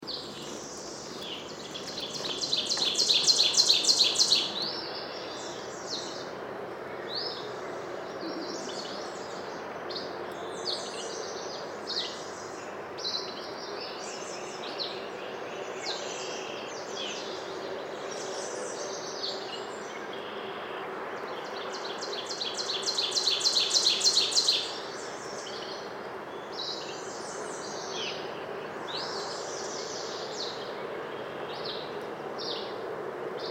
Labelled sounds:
Ovenbird (Seiurus aurocapilla)
- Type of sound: song
- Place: Billings, Yellowstone County, Montana, United States
- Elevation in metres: 950
- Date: 2015-06-15 09:10